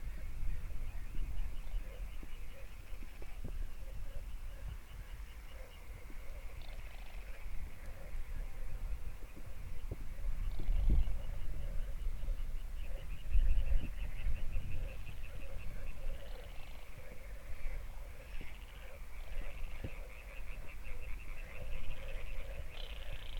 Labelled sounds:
Baillon's Crake (Zapornia pusilla)
- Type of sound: song
- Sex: male
- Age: adult
- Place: Arrondissement d'Abbeville (near Ponthoile), Somme, Hauts-de-France, France
- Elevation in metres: 0
- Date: 2021-05-29 01:00
- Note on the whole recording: Two singing males witch responding to each other at few meters from my position